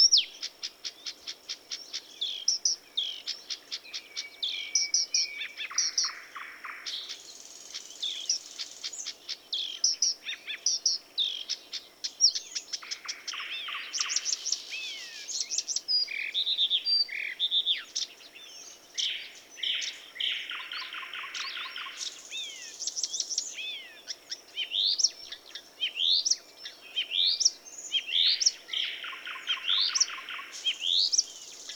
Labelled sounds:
Blyth's Reed Warbler (Acrocephalus dumetorum)